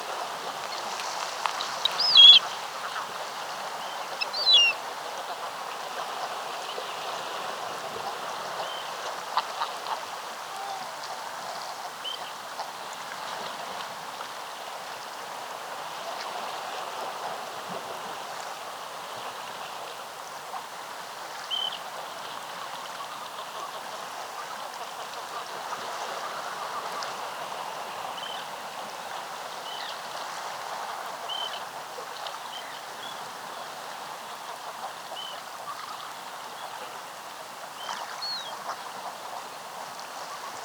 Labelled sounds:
Iceland Gull (Larus glaucoides)
- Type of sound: 1st summer, call
- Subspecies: glaucoides
- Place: Blönduós, Northwestern Region, Iceland
- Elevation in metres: 0
- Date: 2018-07-25 10:00